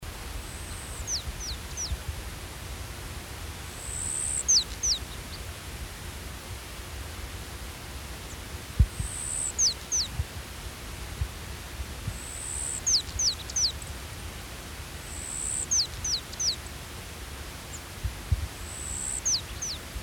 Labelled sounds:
Ash-breasted Sierra Finch (Geospizopsis plebejus)
- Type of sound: song
- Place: Argentina Jujuy: 6 km S Laguna de Pozuelos, Argentina
- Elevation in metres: 3680
- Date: 2009-03-21 08:45